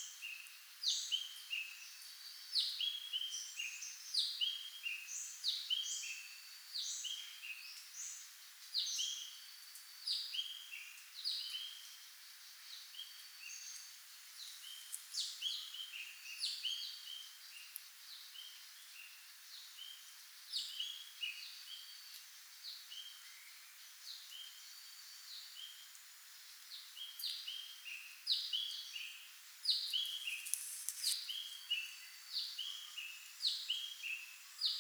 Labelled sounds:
Golden-fronted Leafbird (Chloropsis aurifrons)